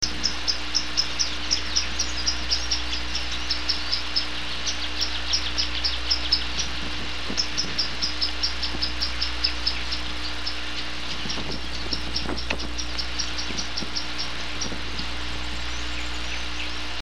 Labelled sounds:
Rufous-fronted Thornbird (Phacellodomus rufifrons)
- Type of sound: call
- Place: Engenho Cachoeira Linda, Barreiros, Pernambuco, Brazil
- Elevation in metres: 50
- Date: 2003-10-19 13:35